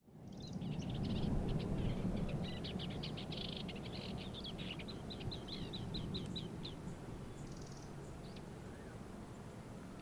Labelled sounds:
Sykes's Warbler (Iduna rama)
- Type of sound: call, song
- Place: Centre for Desert & Ocean (CEDO), India
- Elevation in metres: 110
- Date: 2020-02-07 12:30